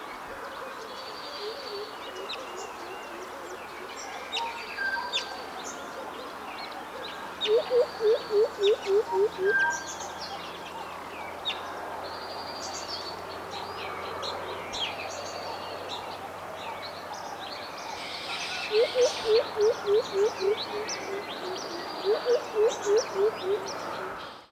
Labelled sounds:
Blue-headed Coucal (Centropus monachus)
- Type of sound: song